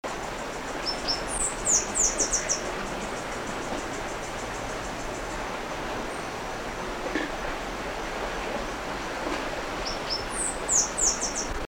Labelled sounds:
Saffron-billed Sparrow (Arremon flavirostris)
- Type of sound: song
- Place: Aguará Ñu, Canindeyú, Paraguay
- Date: 1997-12-13